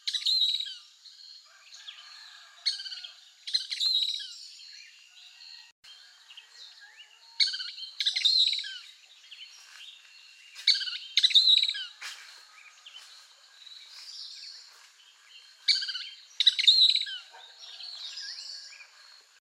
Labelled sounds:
Thick-billed Kingbird (Tyrannus crassirostris)
- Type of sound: dawn song